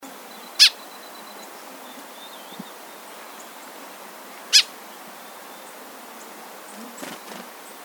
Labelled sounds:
Cinnamon Tanager (Schistochlamys ruficapillus)
- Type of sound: call
- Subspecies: capistrata
- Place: 5km south of Palmeiras, BA, Brazil
- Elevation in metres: 860
- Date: 2007-09-19 06:14